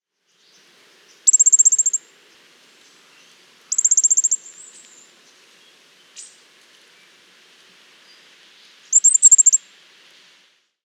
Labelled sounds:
Western Thornbill (Acanthiza inornata)
- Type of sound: call
- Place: Congelin Dam, Dryandra Woodland, Western Australia, Australia
- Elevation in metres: 280
- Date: 2017-07-25 07:30
- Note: High-pitched trills